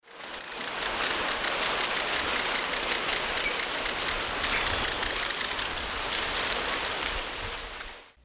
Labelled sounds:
Amazilia Hummingbird (Amazilis amazilia)
- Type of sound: call
- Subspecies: dumerilii
- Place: Loja: Macará-Zapotillo road, Ecuador
- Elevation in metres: 600